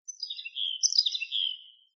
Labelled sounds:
Mexican Chickadee (Poecile sclateri)
- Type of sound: song
- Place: Santa Cruz, Santa Catarina, Nuevo León, Mexico
- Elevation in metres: 2500
- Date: 2021-05-08 07:51